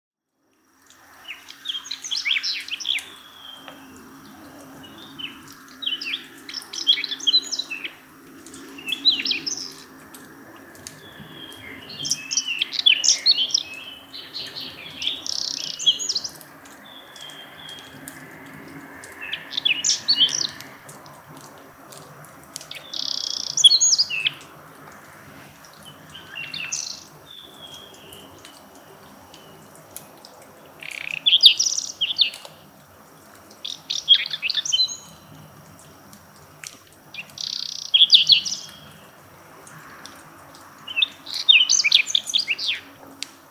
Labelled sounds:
Whinchat (Saxicola rubetra)
- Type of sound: song
- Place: Stange, Hedmark, Norway
- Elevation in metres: 150
- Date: 2019-06-07 22:55